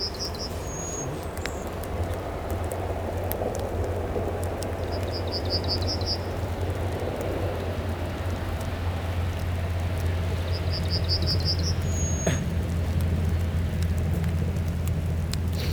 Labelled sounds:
Yellowhammer (Emberiza citrinella)
- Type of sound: song